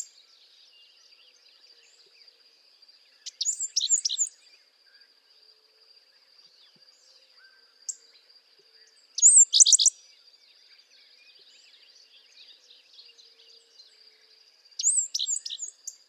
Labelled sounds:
Five-striped Sparrow (Amphispizopsis quinquestriata)
- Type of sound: song